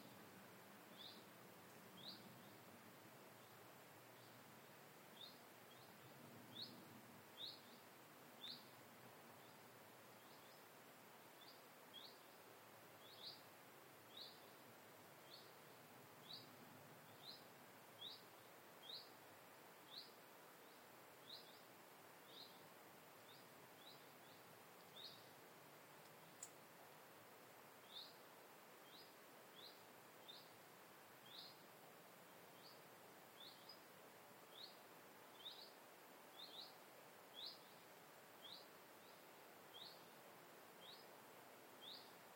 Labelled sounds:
Common Chiffchaff (Phylloscopus collybita)
- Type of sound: call